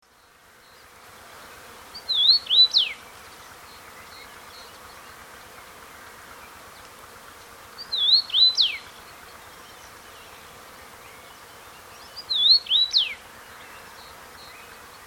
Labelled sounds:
Common Rosefinch (Carpodacus erythrinus)
- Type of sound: song
- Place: Martinjak, Cerknica, Slovenia
- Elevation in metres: 550
- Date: 2020-05-23 10:30